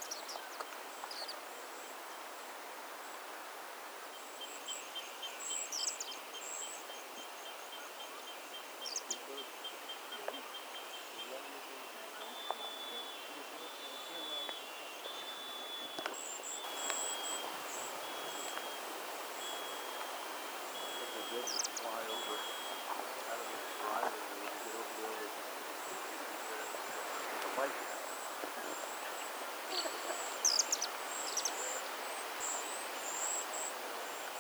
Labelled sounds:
Band-rumped Swift (Chaetura spinicaudus)
- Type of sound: flight call